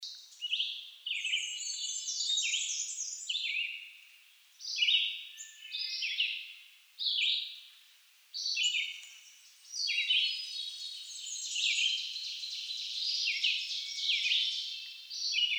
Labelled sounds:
Red-eyed Vireo (Vireo olivaceus)
- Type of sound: song
- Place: Parker Lake, near Fort Nelson, British Columbia, Canada
- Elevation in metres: 400
- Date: 2014-06-17 07:08